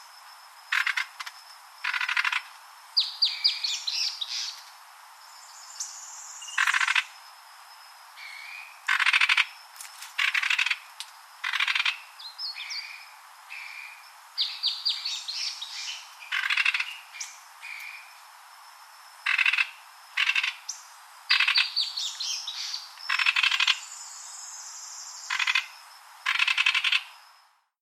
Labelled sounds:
Bay Wren (Cantorchilus nigricapillus)
- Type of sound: call
- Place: Mindo, Pichincha, Ecuador
- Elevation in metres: 1200
- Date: 2015-04-10 10:00